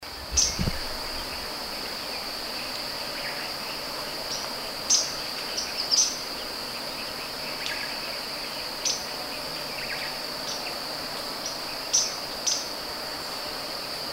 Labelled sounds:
White-bellied Crested Flycatcher (Elminia albiventris)
- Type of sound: call, song
- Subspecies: albiventris
- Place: Mount Oku, Bamenda Highlands, Cameroon
- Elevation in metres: 2300
- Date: 2012-04-05
- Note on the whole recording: two birds moving through bamboo type undergrowth in primary forest